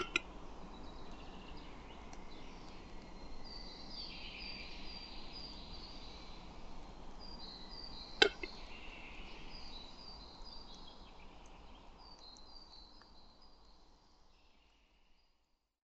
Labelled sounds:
Western Capercaillie (Tetrao urogallus)